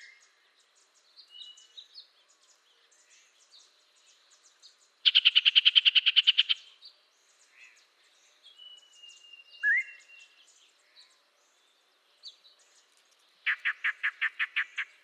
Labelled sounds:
Yellow-breasted Chat (Icteria virens)
- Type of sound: song